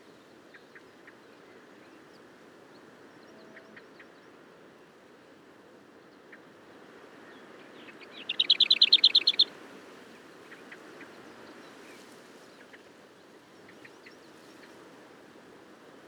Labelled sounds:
Lesser Whitethroat (Curruca curruca)
- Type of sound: song